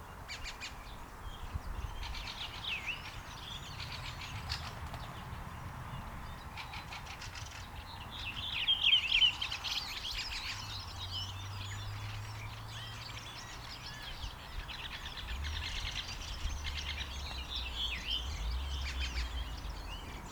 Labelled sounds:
Redwing (Turdus iliacus)
- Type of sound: song